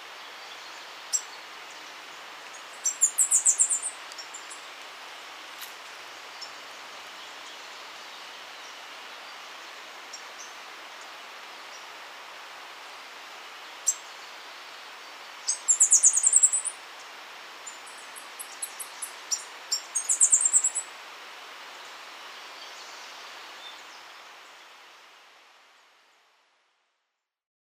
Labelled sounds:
Guira Tanager (Hemithraupis guira)
- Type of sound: song